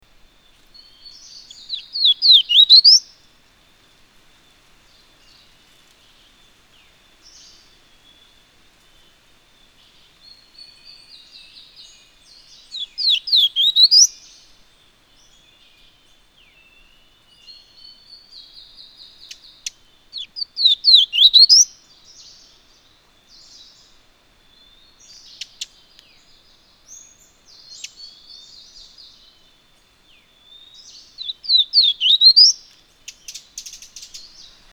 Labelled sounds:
Golden-crowned Warbler (Basileuterus culicivorus)
- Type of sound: song
- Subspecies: culicivorus
- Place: Las Heliconias Lodge, Volcan Tenorio, Alajuela, Costa Rica
- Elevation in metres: 800
- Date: 2011-02-22 07:13